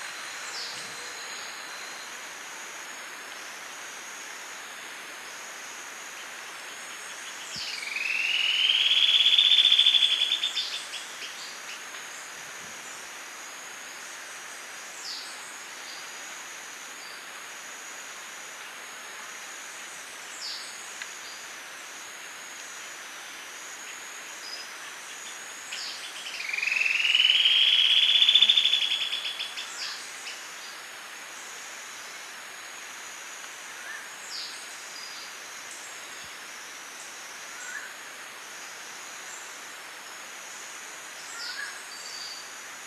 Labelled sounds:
Ceara Woodcreeper (Xiphorhynchus atlanticus)
- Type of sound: song